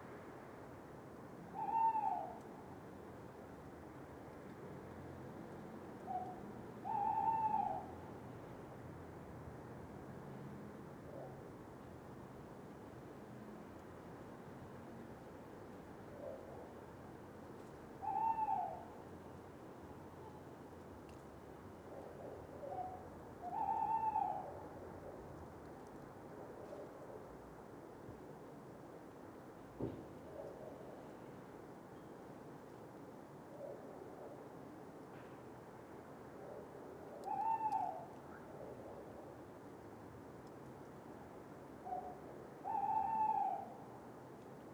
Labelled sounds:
Tawny Owl (Strix aluco)
- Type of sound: song
- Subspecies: sylvatica
- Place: Dunstall Wood, Wolverhampton, United Kingdom
- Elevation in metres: 130
- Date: 2023-04-07 23:27